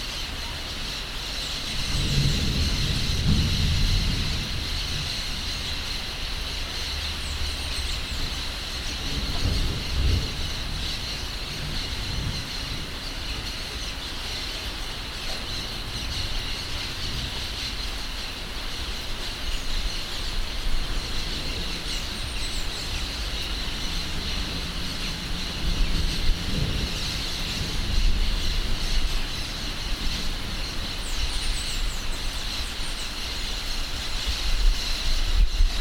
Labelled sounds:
Orange-chinned Parakeet (Brotogeris jugularis)
- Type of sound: song